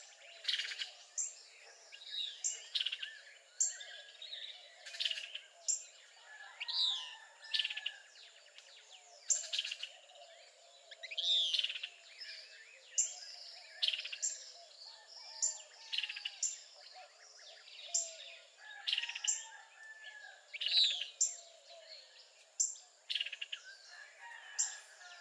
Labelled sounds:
Summer Tanager (Piranga rubra)
- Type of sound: call